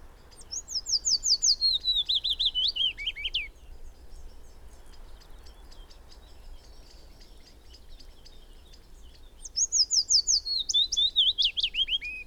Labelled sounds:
Willow Warbler (Phylloscopus trochilus)
- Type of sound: song